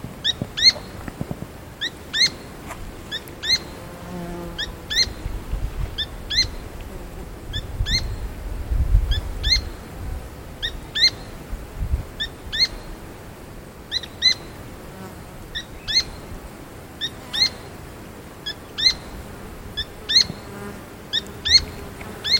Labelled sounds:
Azara's Spinetail (Synallaxis azarae)
- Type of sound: song
- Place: La Mucuy, Merida, Venezuela
- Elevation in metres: 2000
- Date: 2008-11-17 00:00